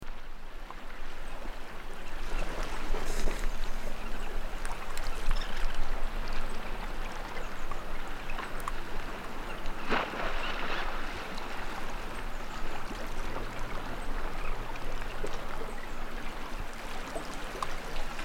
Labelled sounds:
Surfbird (Calidris virgata)
- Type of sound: call
- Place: Tower Point, Metchosin, Vancouver Island, BC, Canada
- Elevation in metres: 0
- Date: 2013-02-12 09:08
- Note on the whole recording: 14 SURF, 3 BLTU in mixed flock. Recorded on a Marantz PMD661 recorder using a Sennheiser ME66 microphone